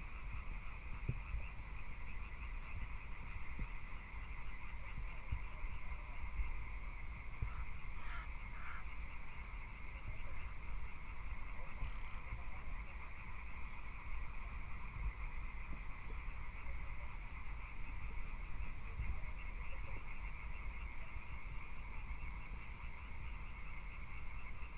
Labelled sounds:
Baillon's Crake (Zapornia pusilla)
- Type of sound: song